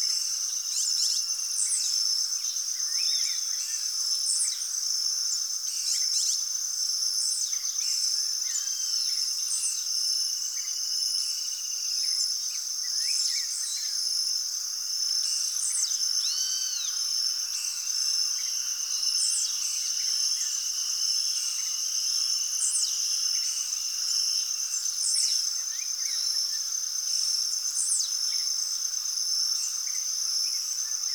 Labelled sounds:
Blue-black Grassquit (Volatinia jacarina)
- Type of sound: song